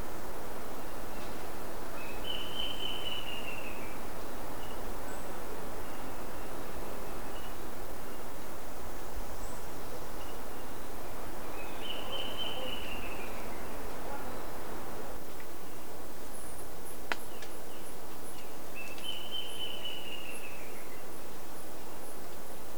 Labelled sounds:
Parker's Antbird (Cercomacroides parkeri)
- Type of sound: song